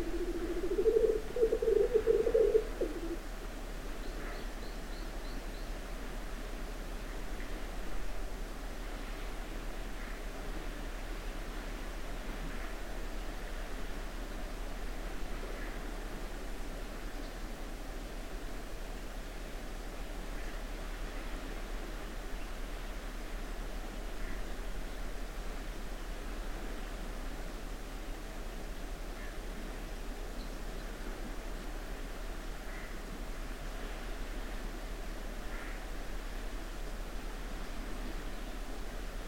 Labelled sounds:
Black Grouse (Lyrurus tetrix)